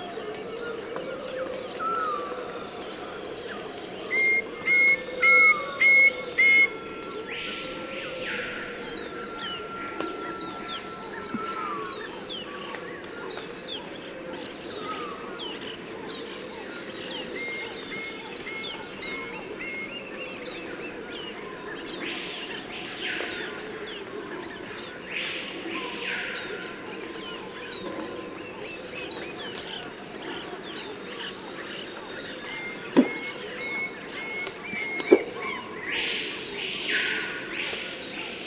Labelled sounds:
Ringed Woodpecker (Celeus torquatus)
- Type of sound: song